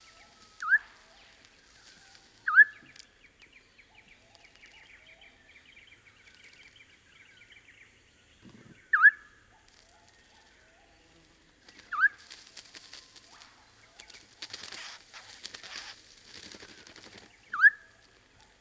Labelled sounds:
Little Friarbird (Philemon citreogularis)
- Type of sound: call
- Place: Boompa, Fraser Coast Regional, Queensland, Australia
- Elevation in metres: 180
- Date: 2007-10-26 06:30
- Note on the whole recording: bird bathing in wet treetop leaves